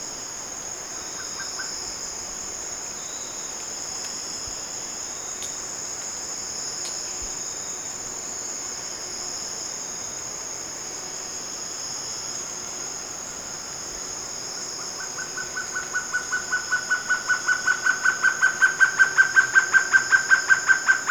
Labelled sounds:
Guianan Trogon (Trogon violaceus)
- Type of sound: song